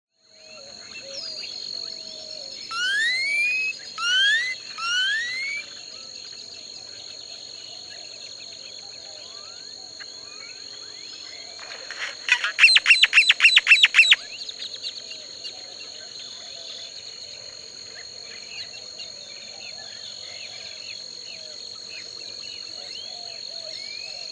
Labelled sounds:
Great-tailed Grackle (Quiscalus mexicanus)
- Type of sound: song
- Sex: male
- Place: San Ygnacio, Zapata Co, Texas, United States
- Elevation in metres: 90
- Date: 2015-05-11 07:03
- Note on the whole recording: on tree on the edge of river, took flight after another Great-tailed Grackle at end